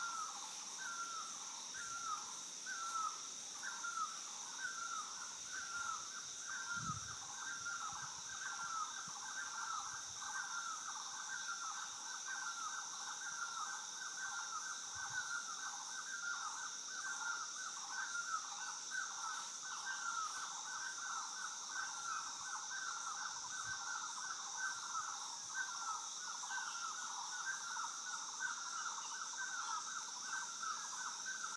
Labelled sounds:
Great Barbet (Psilopogon virens)
- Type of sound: call
- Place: Shangu-Matamuhuri Wildlife Sanctuary, Bandarban District, Chittagong Division, Bangladesh
- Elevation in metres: 750
- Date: 2014-03-01 11:30